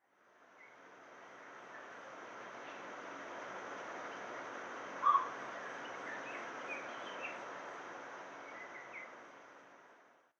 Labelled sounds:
Eurasian Bittern (Botaurus stellaris)
- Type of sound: flight call
- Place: Serrekunda, Kanifing Municipal Council, West Coast Region, Gambia
- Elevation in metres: 10
- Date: 2018-10-18 19:46